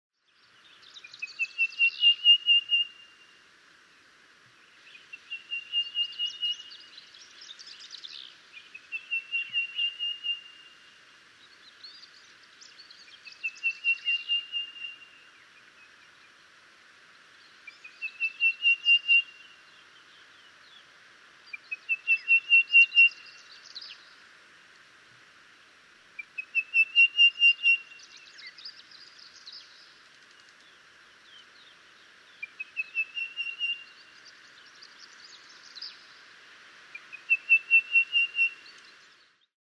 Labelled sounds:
Orange-breasted Bushshrike (Chlorophoneus sulfureopectus)
- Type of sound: song
- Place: Kurisa Moya, Tzaneen, Limpopo, South Africa
- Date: 2013-02-05 17:00